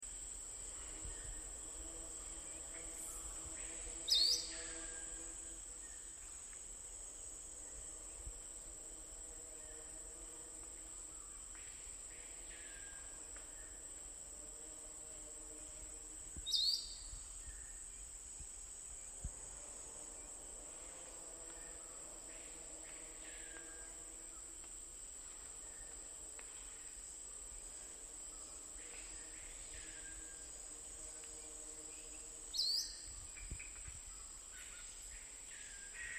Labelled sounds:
Forest Elaenia (Myiopagis gaimardii)
- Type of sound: call
- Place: San Lorenzo, Loreto, Peru
- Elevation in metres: 160
- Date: 2013-06-21
- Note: Same bird as XC195152. This bird was obviously part of a mixed-flock. ID by Fabrice Schmitt